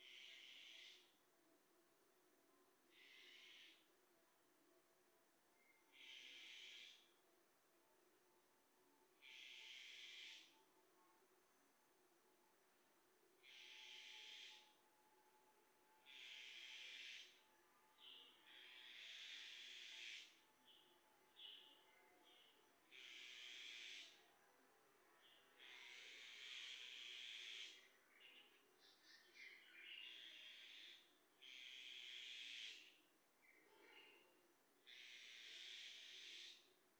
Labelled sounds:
Azure-winged Magpie (Cyanopica cyanus)